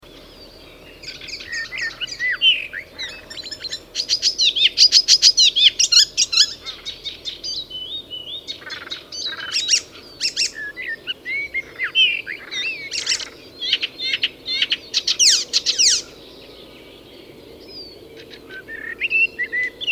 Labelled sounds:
Common Blackbird (Turdus merula)
- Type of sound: imitation, song
- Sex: male
- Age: adult
- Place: Stange, Hedmark, Norway
- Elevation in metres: 150
- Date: 2020-05-21 08:53
- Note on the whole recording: Icterine warbler imitation from the Turdus merula - and also turdus merula imitation from the Icterine warbler